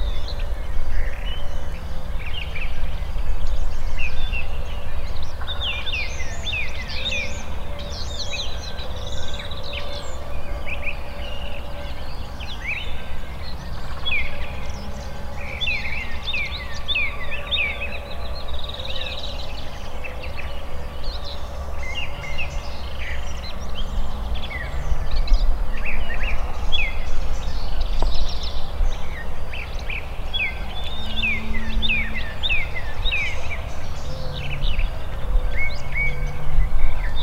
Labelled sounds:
Northern Cardinal (Cardinalis cardinalis)
- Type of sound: song